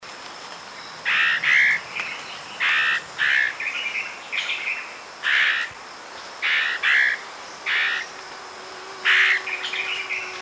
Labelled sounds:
Spot-breasted Antvireo (Dysithamnus stictothorax)
- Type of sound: call
- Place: Ubatuba, SP. Corcovado, Brazil
- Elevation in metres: 20
- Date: 1995-11-17 07:15